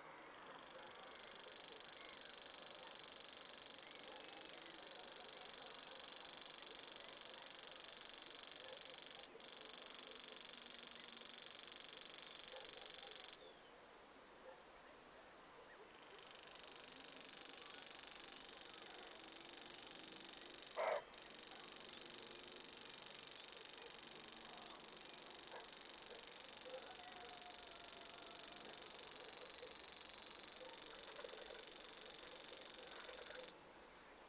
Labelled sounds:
Common Grasshopper Warbler (Locustella naevia)